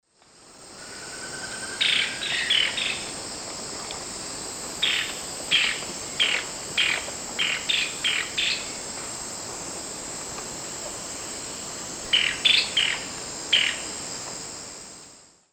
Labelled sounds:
Golden-winged Tody-Flycatcher (Poecilotriccus calopterus)
- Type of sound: call
- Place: Pastaza: Kapawi area, left bank Río Pastaza, Ecuador
- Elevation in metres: 250